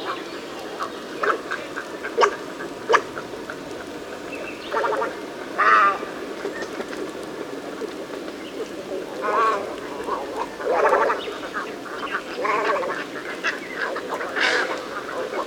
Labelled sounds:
Little Egret (Egretta garzetta)